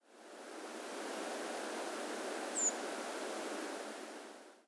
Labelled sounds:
Redwing (Turdus iliacus)
- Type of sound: aberrant, flight call
- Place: Tychy Hetmańska (near Tychy), Tychy, śląskie, Poland
- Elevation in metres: 260
- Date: 2019-10-15 03:27